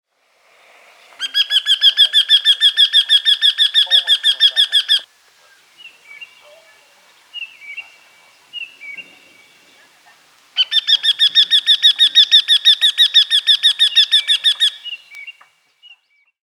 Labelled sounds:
Eurasian Wryneck (Jynx torquilla)
- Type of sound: song
- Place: Kaghan Valley, Pakistan
- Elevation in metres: 3000
- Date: 2001-06-06